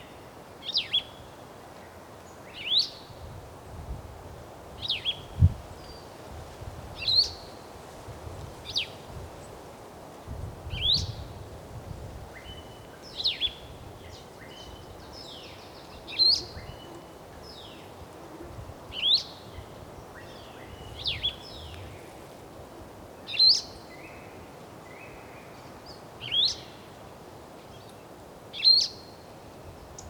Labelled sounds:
Plumbeous Vireo (Vireo plumbeus)
- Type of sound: song